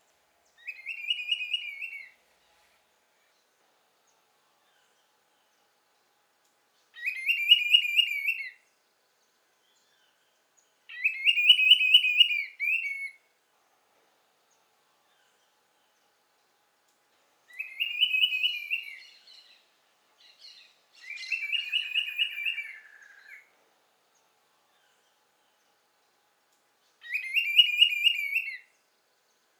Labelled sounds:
Bright-rumped Attila (Attila spadiceus)
- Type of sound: song